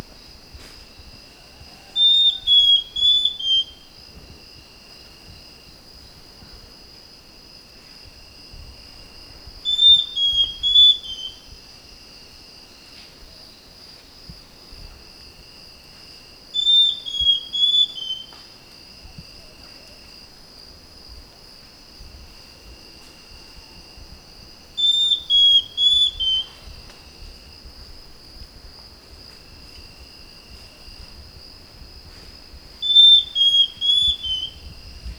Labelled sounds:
Cordillera Azul Antbird (Myrmoderus eowilsoni)
- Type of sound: song
- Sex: female, male
- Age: adult
- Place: Plataforma, San Martin, Peru
- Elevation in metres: 1600
- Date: 2022-11-10 07:00